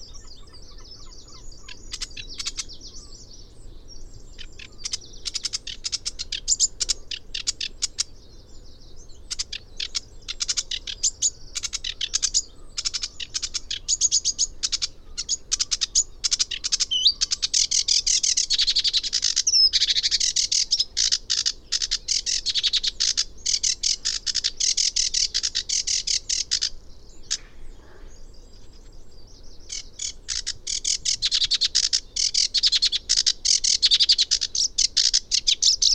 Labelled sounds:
Sedge Warbler (Acrocephalus schoenobaenus)